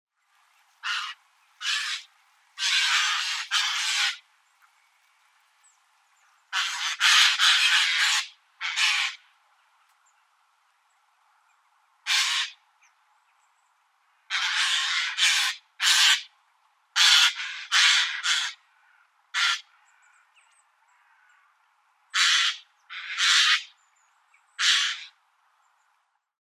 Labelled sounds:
Eurasian Jay (Garrulus glandarius)
- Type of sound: call
- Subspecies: glandarius
- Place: Łomianki (near Łomianki Dolne), Warsaw West County, Masovian Voivodeship, Poland
- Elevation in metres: 80
- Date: 2020-10-25 11:00